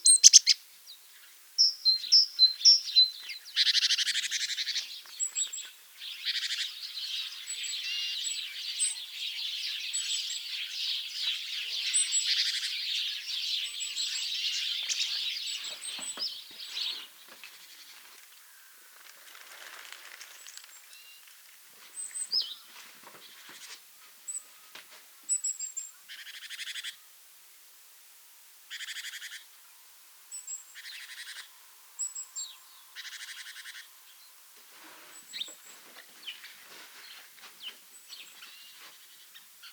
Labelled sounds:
Great Tit (Parus major)
- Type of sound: song